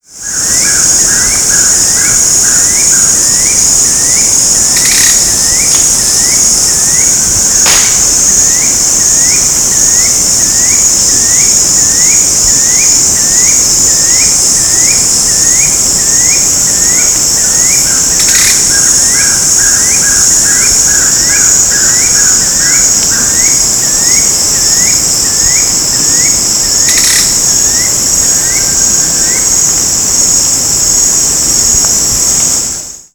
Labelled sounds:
Spotted Puffbird (Bucco tamatia)
- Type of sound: song
- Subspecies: pulmentum
- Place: Shiripuno Lodge & Shiripuno Research Center, Ecuador
- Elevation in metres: 280
- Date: 2018-09-20 10:30